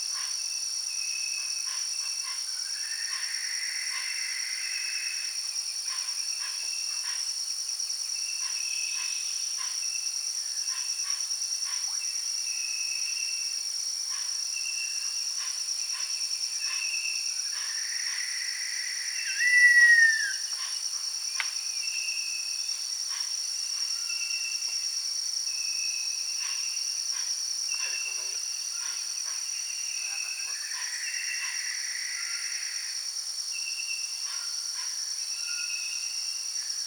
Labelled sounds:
Cinnamon Attila (Attila cinnamomeus)
- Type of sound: call